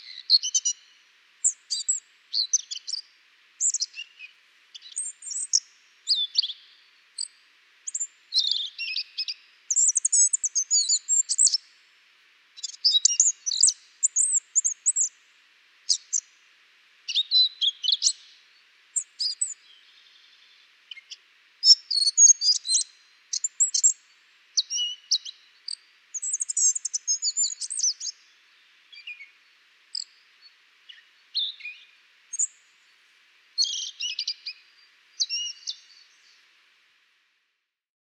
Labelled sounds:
Asian Brown Flycatcher (Muscicapa dauurica)
- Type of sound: song